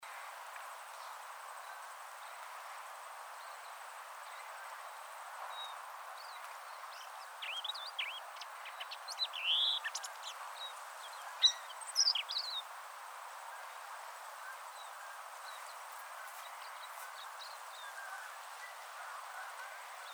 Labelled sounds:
Silvereye (Zosterops lateralis)
- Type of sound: call, song
- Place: Travis Wetland Nature Sanctuary, Christchurch, South Island, New Zealand
- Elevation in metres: 10
- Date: 2010-03-09 11:45